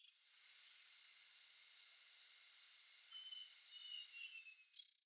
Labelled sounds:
Yellow-browed Warbler (Phylloscopus inornatus)
- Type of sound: call
- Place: Tad Fane, Paksong KM38, Champasak, Laos
- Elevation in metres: 950
- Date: 2021-03-19 07:10